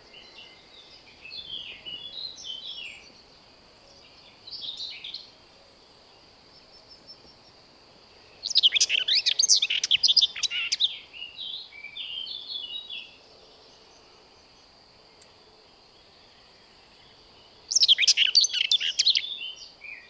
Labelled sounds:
Common Whitethroat (Curruca communis)